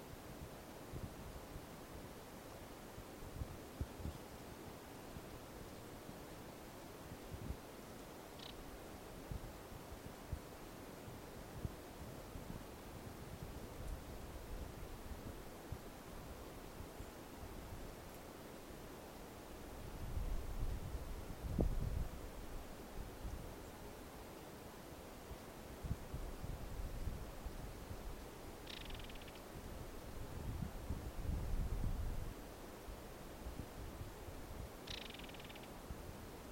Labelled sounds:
Belted Kingfisher (Megaceryle alcyon)
- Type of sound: flight call